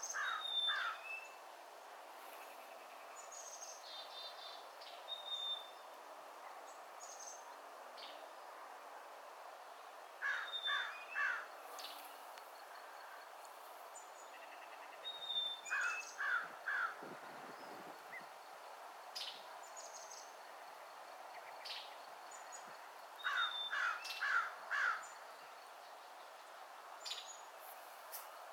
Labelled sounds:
Black-capped Chickadee (Poecile atricapillus)